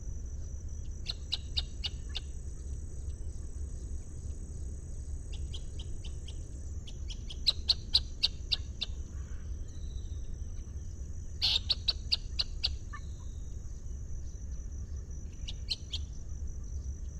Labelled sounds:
Northern Jacana (Jacana spinosa)
- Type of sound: call
- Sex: female, male
- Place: Minatitlan, refineria de SAnta Alejandrina, Veracruz, Mexico
- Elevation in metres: 40
- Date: 2015-12-09 09:00
- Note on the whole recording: wildtronics, the front (louder) song is from the female and the weaker song (due to distancea nd ubication of the bird) is from the male. At the end of the recording, first male and after female